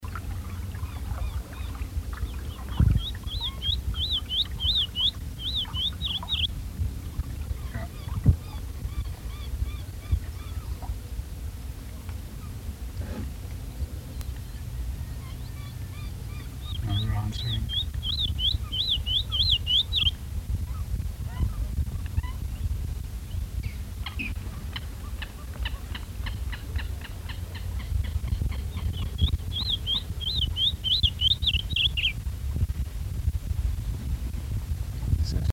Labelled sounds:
Olive-crowned Yellowthroat (Geothlypis semiflava)
- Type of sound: song
- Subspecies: semiflava
- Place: Manabí: La Segua marsh (Chone lakes), Ecuador
- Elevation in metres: 18
- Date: 2015-03-25 10:30